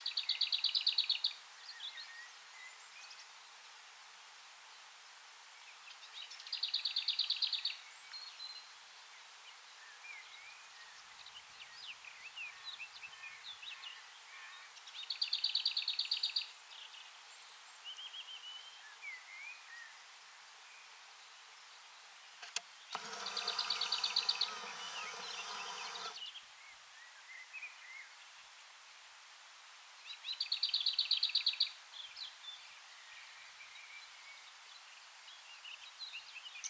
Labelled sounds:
Lesser Whitethroat (Curruca curruca)
- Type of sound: song
- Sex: male
- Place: London Borough of Barnet (near London), Greater London, England, United Kingdom
- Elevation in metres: 70
- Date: 2021-05-27 10:31
- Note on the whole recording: high pass filter to reduce background noise